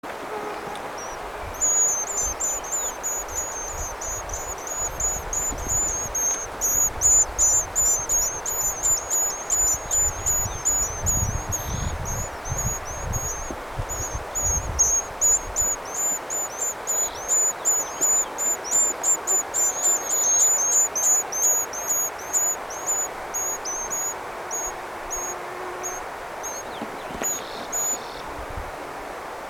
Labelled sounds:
Siberian Nuthatch (Sitta arctica)
- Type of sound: begging call, hatchling or nestling
- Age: nestling
- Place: Momskiy Natsional'nyy Ulus, Sakha Republic, Russian Federation
- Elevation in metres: 480
- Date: 2021-06-14 15:00
- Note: From the hollow